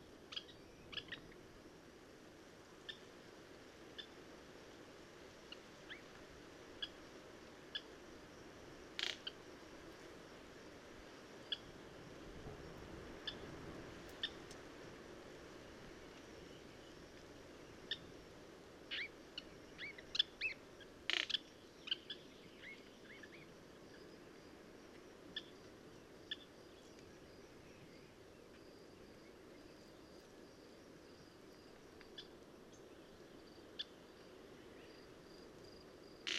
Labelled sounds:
Greater Roadrunner (Geococcyx californianus)